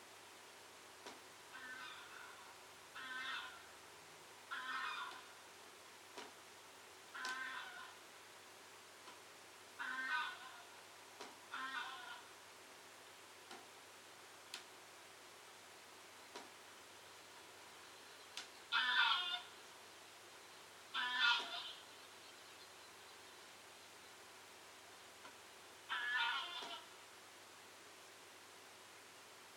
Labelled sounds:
Greylag Goose (Anser anser)
- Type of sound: nocturnal flight call
- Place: Edsgatan, Karlstad, Värmlands län, Sweden
- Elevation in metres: 60
- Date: 2020-10-07 02:30